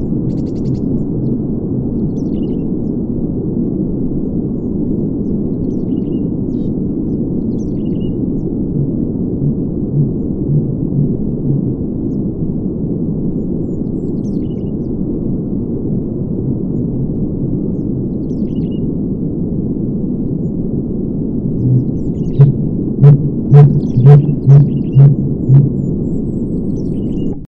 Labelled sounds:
Sooty Grouse (Dendragapus fuliginosus)
- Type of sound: song